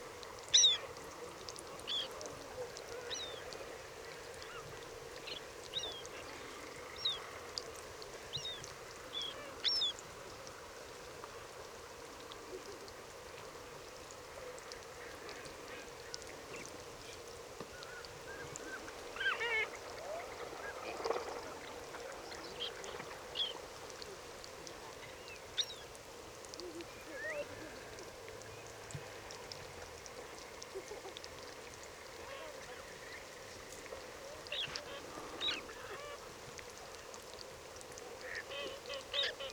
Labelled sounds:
White-winged Tern (Chlidonias leucopterus)
- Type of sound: flight call
- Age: juvenile
- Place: Tsagaan Burgaasanii Hüryee, Zereg, Khovd, Mongolia
- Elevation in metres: 1100
- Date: 2022-09-02 17:30